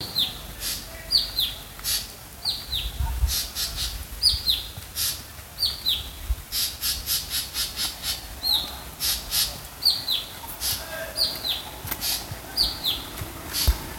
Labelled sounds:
Ashy Drongo (Dicrurus leucophaeus)
- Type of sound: call, song
- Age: adult
- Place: Megamalai, Theni, Tamil Nadu, India
- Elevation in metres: 1500
- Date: 2017-12-29 13:30